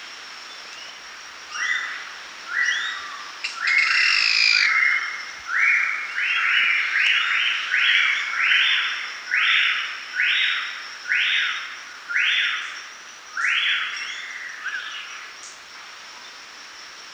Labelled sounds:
Screaming Piha (Lipaugus vociferans)
- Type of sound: chorus
- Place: Rio Guaporé, Reserva Extrativista de Curralinho, Costa Marques, Rondônia, Brazil
- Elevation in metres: 145
- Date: 2001-11-29 8:55
- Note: DCB 377-1f